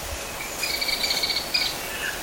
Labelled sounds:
Grey-capped Pygmy Woodpecker (Yungipicus canicapillus)
- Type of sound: call
- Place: Nam Kading, Laos
- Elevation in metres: 500
- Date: 2015-02-04 16:00